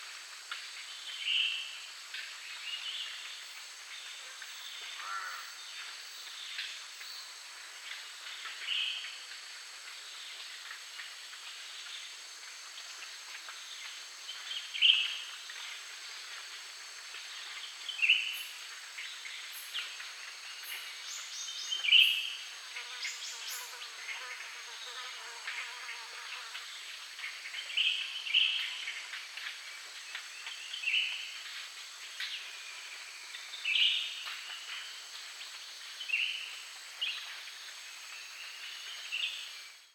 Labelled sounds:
Blue-winged Leafbird (Chloropsis moluccensis)
- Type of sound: call